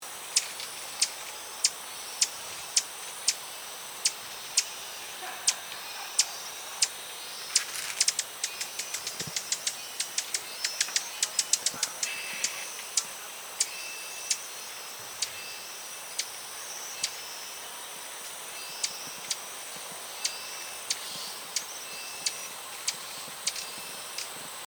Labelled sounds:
Fork-tailed Woodnymph (Thalurania furcata)
- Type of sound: call
- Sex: male
- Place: Cristalino Jungle Lodge, Alta Floresta, Mato Grosso, Brazil
- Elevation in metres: 260
- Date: 2018-09-12 16:00
- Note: Most calls made while perched but also some in flight while attempting to defend some flowers that were part of a huge shrub where many hummingbirds were feeding. About 10ft away, near river edge